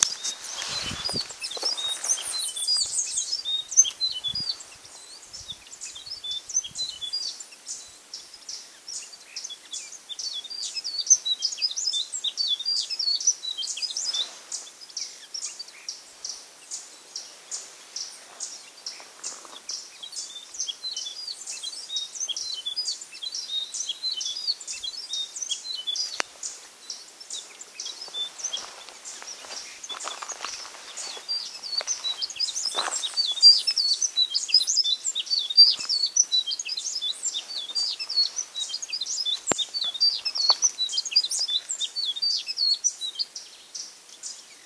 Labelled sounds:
Timberline Wren (Thryorchilus browni)
- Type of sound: song
- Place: Parque Nacional Volcan Baru, Boquete, Chiriqui, Panama
- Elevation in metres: 3000
- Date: 2013-11-26 15:30